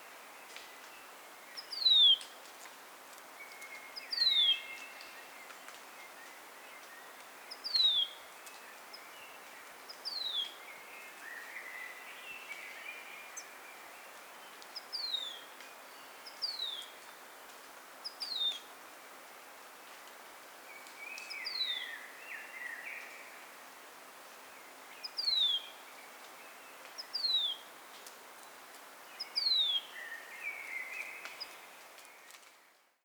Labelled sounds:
Common Chaffinch (Fringilla coelebs)
- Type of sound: call